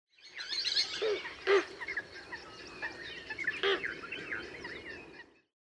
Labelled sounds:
Red-knobbed Coot (Fulica cristata)
- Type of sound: call
- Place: Ladysmith area, Kwazulu-Natal, South Africa
- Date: 2014-10-27 10:00